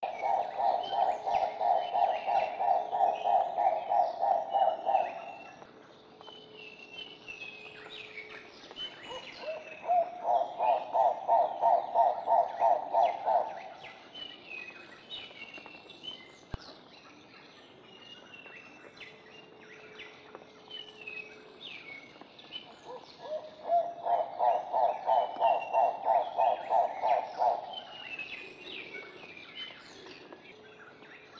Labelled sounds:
Livingstone's Turaco (Tauraco livingstonii)
- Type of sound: song
- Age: adult
- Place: Mutare, Manicaland Province, Zimbabwe
- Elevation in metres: 1600
- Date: 2019-12-10 05:30
- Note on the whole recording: Bird calling in the forest during the dawn chorus in the early morning in mid summer